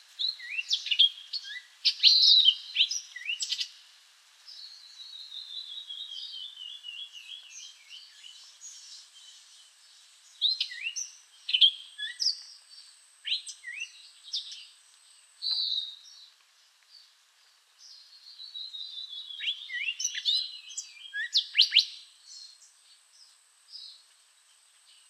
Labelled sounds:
Hooded Oriole (Icterus cucullatus)